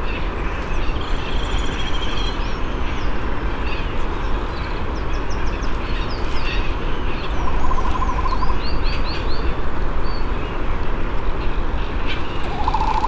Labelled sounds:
Great Frigatebird (Fregata minor)